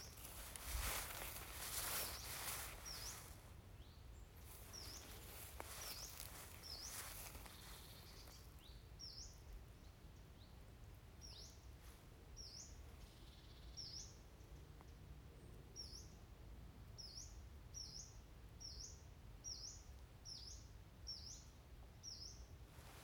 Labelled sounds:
Yellow-browed Warbler (Phylloscopus inornatus)
- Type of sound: call